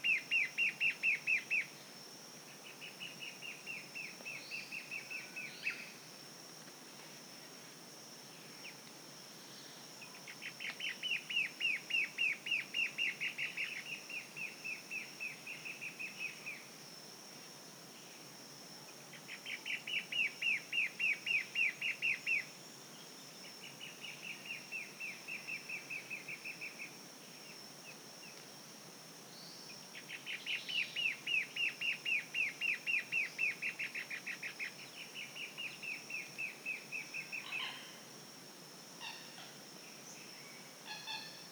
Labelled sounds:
Silvery-flanked Antwren (Myrmotherula luctuosa)